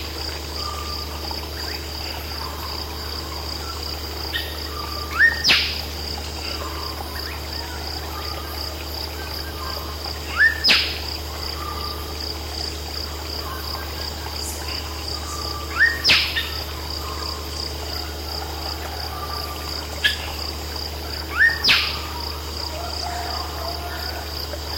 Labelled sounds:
Black-sided Robin (Poecilodryas hypoleuca)
- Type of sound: song